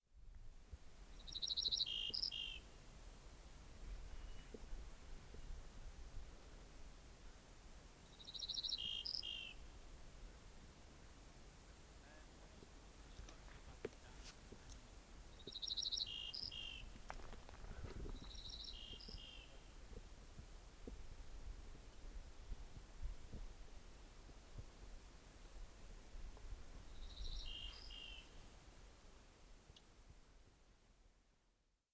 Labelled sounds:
Grey-necked Bunting (Emberiza buchanani)
- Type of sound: song
- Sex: male
- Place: Raiymbek District, Almaty Province, Kazakhstan
- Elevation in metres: 950
- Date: 2017-06-28 13:00
- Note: Male singing from exposed outcrop on track down to gorge. Gap between fourth and fifth song phrases slightly shortened